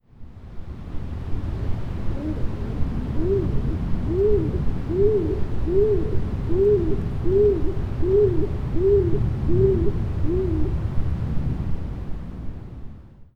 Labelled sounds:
Stock Dove (Columba oenas)
- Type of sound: song
- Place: Tychy, Mikołów County, śląskie, Poland
- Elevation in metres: 300
- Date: 2019-07-07 14:46
- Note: The same bird as XC485071. Beech forest, recorder left under the tree with the nest hole, low pass filter 1000 Hz 6 dB, windy, ZOOM H1